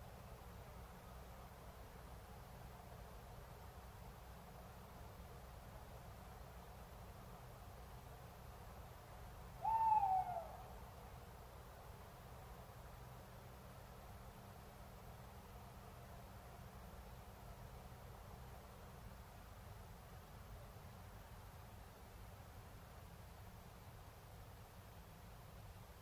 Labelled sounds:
Tawny Owl (Strix aluco)
- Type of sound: song